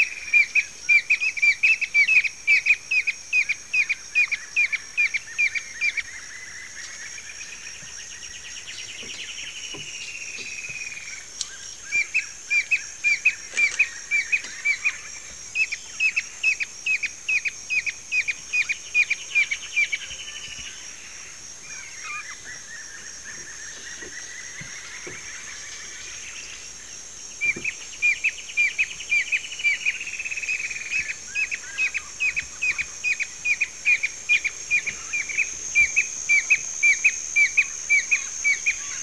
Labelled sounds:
Klages's Antwren (Myrmotherula klagesi)